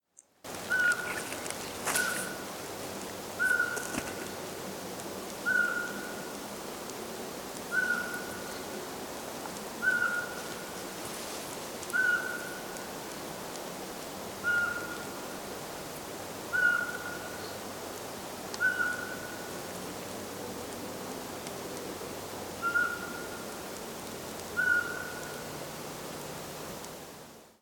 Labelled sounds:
Eurasian Pygmy Owl (Glaucidium passerinum)
- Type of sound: call, song
- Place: Överboda, Umeå Municipality, Västerbottens län, Sweden
- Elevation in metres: 110
- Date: 2022-01-22 15:15